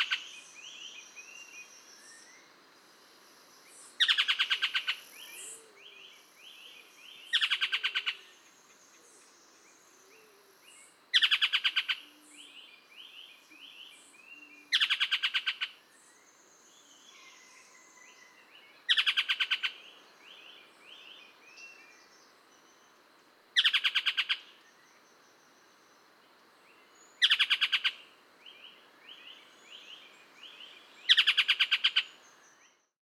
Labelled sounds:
Chiriqui Foliage-gleaner (Automolus exsertus)
- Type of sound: song